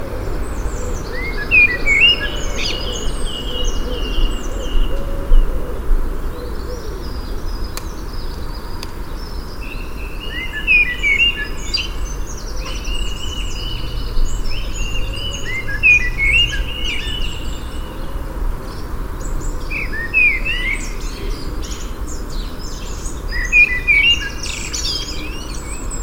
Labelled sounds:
Common Blackbird (Turdus merula)
- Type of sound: song
- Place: Great Britain (near Lancaster), Lancashire, England, United Kingdom
- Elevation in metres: 40
- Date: 2021-02-22 17:40